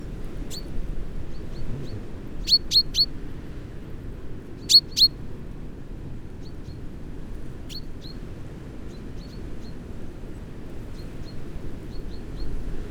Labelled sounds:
Common Chaffinch (Fringilla coelebs)
- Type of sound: call
- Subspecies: coelebs
- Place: Ryedale District, (near Helperthorpe), North Yorkshire, England, United Kingdom
- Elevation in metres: 80
- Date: 2020-03-01 07:42